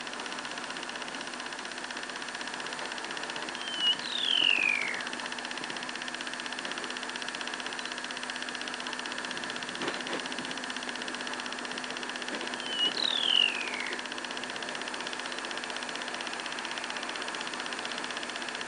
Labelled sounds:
African Rock Pipit (Anthus crenatus)
- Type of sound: song
- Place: Thaba Tseka area, Lesotho
- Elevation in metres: 2400
- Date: 2007-11-08 11:00